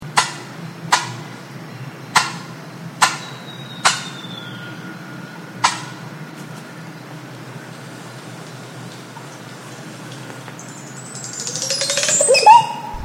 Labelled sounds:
Olive Oropendola (Psarocolius bifasciatus)
- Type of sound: Calls. Song
- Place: Hotel El Puente, Villa Tunari, Cochabamba, Bolivia
- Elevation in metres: 350
- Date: 1998-05-27 8:35
- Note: Score for calls